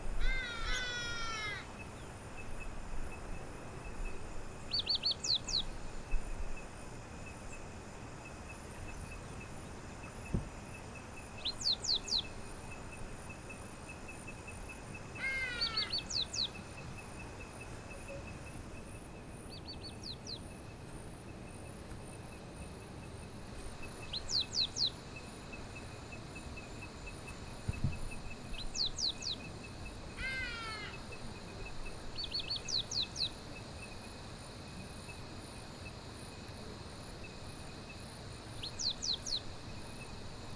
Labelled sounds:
African Pied Wagtail (Motacilla aguimp)
- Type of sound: song